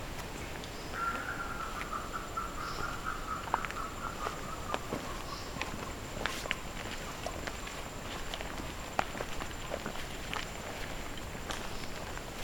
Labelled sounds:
Vanuatu Megapode (Megapodius layardi)
- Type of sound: call
- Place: Matantas, Sanma Province, Vanuatu
- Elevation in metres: 40
- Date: 2015-11-01 10:30
- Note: Seen sporadically, mostly flushed and flying away. Forest very dry during El Nino year